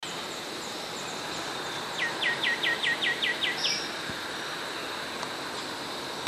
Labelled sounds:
White-winged Becard (Pachyramphus polychopterus)
- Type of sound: song
- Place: Viçosa, Minas Gerais, Brazil
- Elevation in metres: 800
- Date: 2011-12-28 08:00